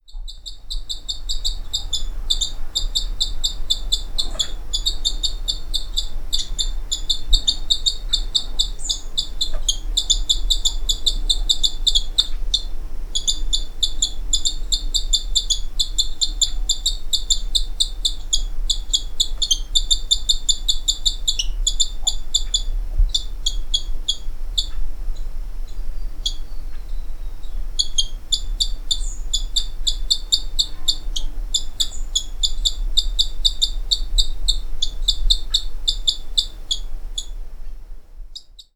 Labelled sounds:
Mottle-cheeked Tyrannulet (Phylloscartes ventralis)
- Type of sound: song
- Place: Cambará do Sul, Cambará do Sul, Rio Grande do Sul, Brazil
- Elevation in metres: 1000
- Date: 2016-03-11 08:34
- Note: ID 100% certain; filter: noise reduction and amplify (+6.0 dB); mountain forest; 7m from mic. Recorded with ZOOM H5n and Sennheiser ME66 shotgun mic